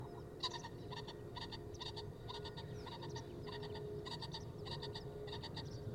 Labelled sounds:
Common Pheasant (Phasianus colchicus)
- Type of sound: call
- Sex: male
- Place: Arrondissement d'Avranches (near Carolles), Manche, Normandy, France
- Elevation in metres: 70
- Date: 2021-09-21 08:30